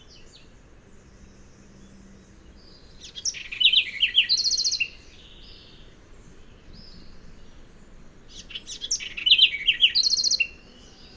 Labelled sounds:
House Wren (Troglodytes aedon)